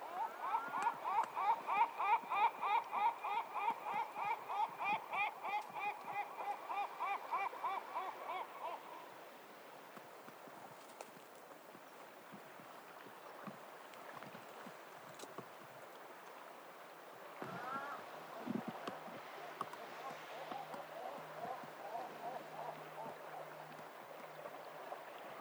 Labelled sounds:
Yellow-footed Gull (Larus livens)
- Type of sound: call